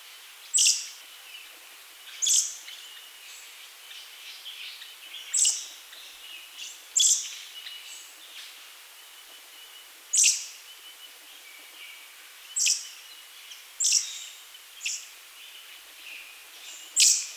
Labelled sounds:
Little Lorikeet (Parvipsitta pusilla)
- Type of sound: call